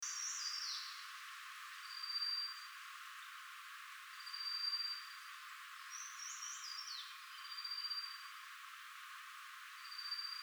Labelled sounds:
Rufous-faced Warbler (Abroscopus albogularis)
- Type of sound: song
- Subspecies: fulvifacies
- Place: Wugongshan, Anfu County, Ji'an, Jiangxi Sheng, China
- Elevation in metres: 950
- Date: 2014-05-10 12:30